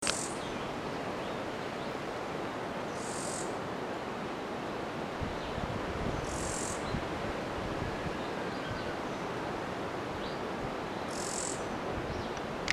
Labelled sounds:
Crescent-chested Warbler (Oreothlypis superciliosa)
- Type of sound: call
- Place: Montaña de Izopo, Francisco Morazán, Honduras
- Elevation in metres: 1600
- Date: 2017-04-14 08:00